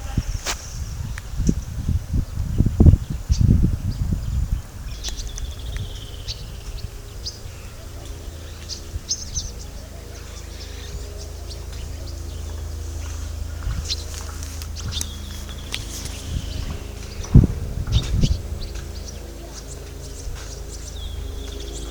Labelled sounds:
Ethiopian Swallow (Hirundo aethiopica)